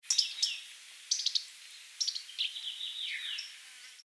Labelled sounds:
Southern Hyliota (Hyliota australis)
- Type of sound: call
- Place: Mutinondo Wilderness area, Northern Province, Zambia
- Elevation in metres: 1500
- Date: 2020-03-14